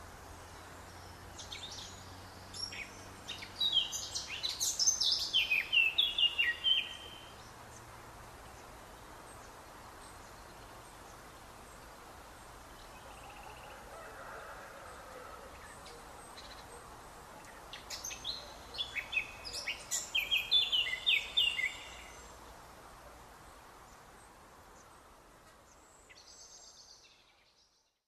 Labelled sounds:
Eurasian Blackcap (Sylvia atricapilla)
- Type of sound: song